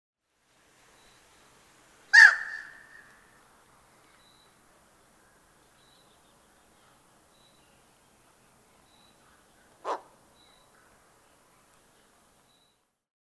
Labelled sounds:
Yellow-crowned Night Heron (Nyctanassa violacea)
- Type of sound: call
- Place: Imperial Beach Sports Park, San Diego County, California, United States
- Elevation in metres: 10
- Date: 2019-07-14 07:25
- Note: adult then immature